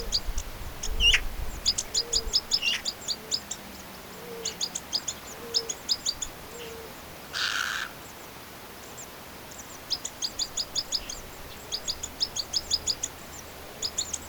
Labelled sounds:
Zitting Cisticola (Cisticola juncidis)
- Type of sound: alarm call